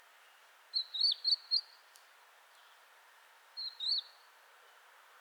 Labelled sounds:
Crested Lark (Galerida cristata)
- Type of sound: song
- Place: Gmina Głogów (near Głogów), Powiat głogowski, Dolnośląskie, Poland
- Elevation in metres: 110
- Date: 2020-08-09 09:40
- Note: a town, 1 bird